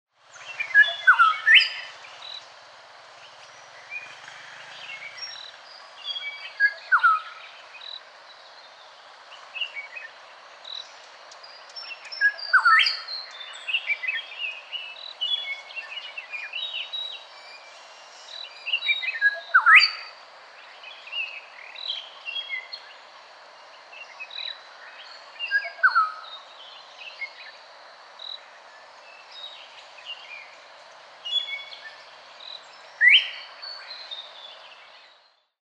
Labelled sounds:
Green-headed Oriole (Oriolus chlorocephalus)
- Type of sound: song
- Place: East Usambara lowland forest, Tanga, Tanzania
- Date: 2019-11-06 05:45